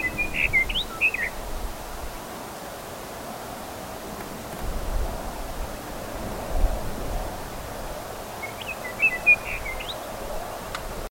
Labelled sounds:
Scott's Oriole (Icterus parisorum)
- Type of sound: song